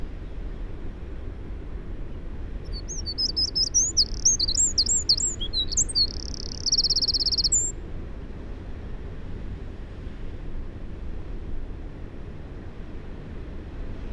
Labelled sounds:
Eurasian Wren (Troglodytes troglodytes)
- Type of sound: song
- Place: Skokholm Island, Pembrokeshire, Wales, United Kingdom
- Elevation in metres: 30
- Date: 2016-05-18 08:34